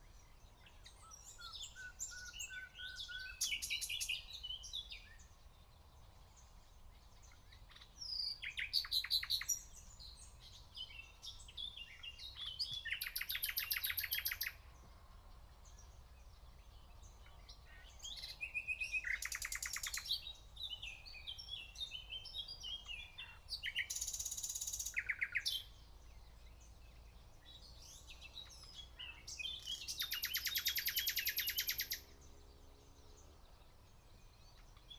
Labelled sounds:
Common Nightingale (Luscinia megarhynchos)
- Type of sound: song